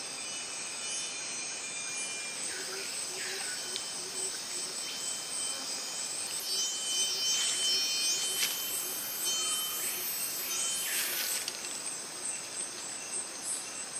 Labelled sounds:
Gilded Barbet (Capito auratus)
- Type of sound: song
- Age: adult
- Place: Linha C-30, Canutama, AM, Brazil
- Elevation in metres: 90
- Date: 2023-08-06 10:11
- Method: in the hand